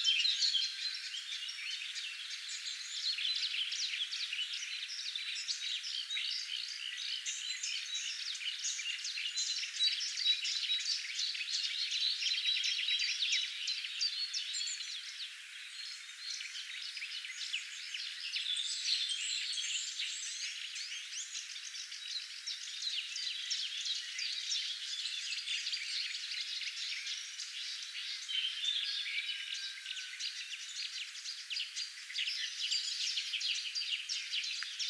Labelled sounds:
Marsh Warbler (Acrocephalus palustris)
- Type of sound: song